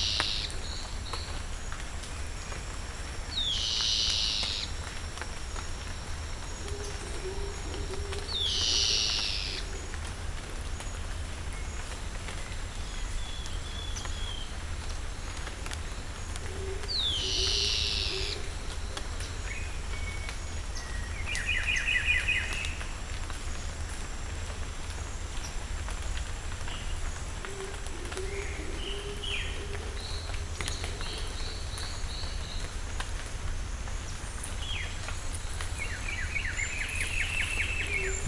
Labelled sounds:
Spotted Antbird (Hylophylax naevioides)
- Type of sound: call
- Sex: male
- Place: Pipeline Road, Soberania National Park, Panama
- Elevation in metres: 70
- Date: 2017-10-03 05:37
- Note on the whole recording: The churring call of this dapper antbird. Recording was normalize to -3 dB